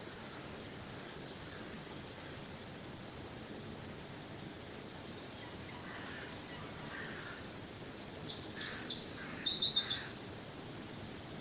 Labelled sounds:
Iberian Chiffchaff (Phylloscopus ibericus)
- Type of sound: song